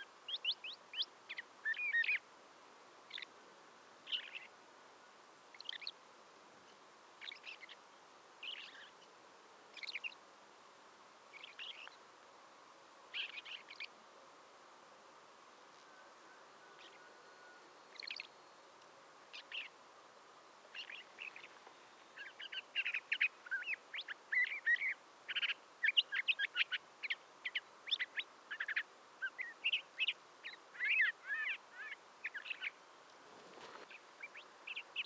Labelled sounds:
Curve-billed Thrasher (Toxostoma curvirostre)